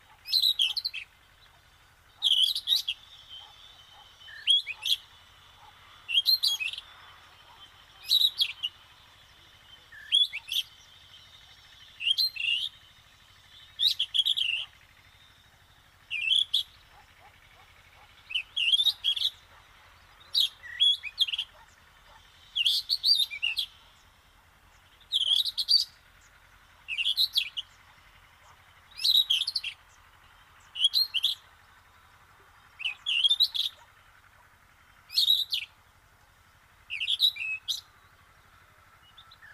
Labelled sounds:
Rufous-tailed Scrub Robin (Cercotrichas galactotes)
- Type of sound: song